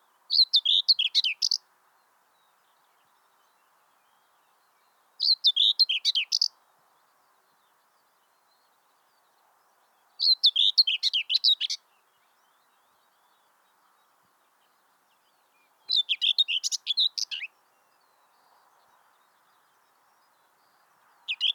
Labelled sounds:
Common Whitethroat (Curruca communis)
- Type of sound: song